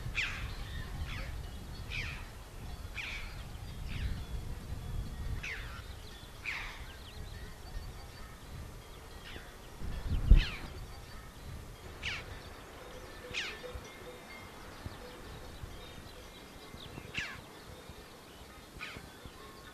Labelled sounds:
Red-billed Chough (Pyrrhocorax pyrrhocorax)
- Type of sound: Flight call
- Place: Viozene, Italy
- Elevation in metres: 1700
- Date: 2011-06-19